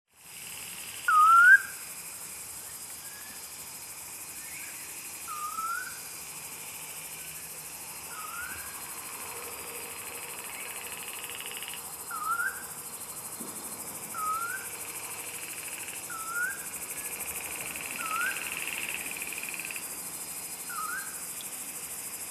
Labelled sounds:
Short-tailed Nighthawk (Lurocalis semitorquatus)
- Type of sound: song
- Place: RPPN Fazenda Renópolis, Santo Antônio do Pinhal, São Paulo, Brazil
- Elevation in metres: 1400
- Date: 2016-12-10 19:00